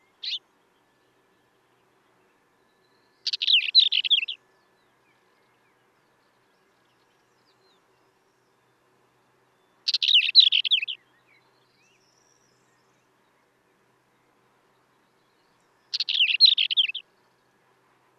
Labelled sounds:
Western Black-eared Wheatear (Oenanthe hispanica)
- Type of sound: song